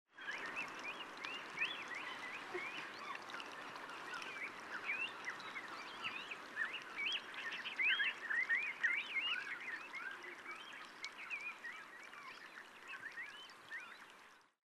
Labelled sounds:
Tibetan Babax (Pterorhinus koslowi)
- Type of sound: song
- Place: Kanda Shan valley, Nangqian, Qinghai, China
- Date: 2019-07-13 14:00
- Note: Soft subsong